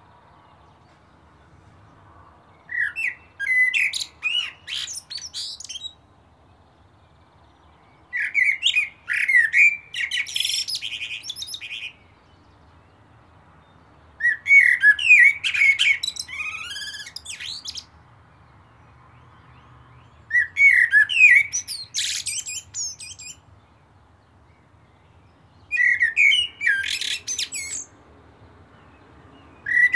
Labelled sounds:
Common Blackbird (Turdus merula)
- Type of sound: song